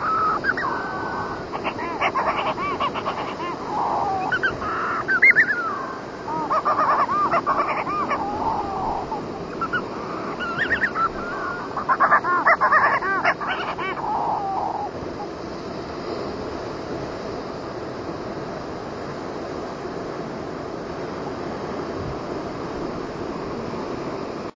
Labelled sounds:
Barolo Shearwater (Puffinus baroli)
- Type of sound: song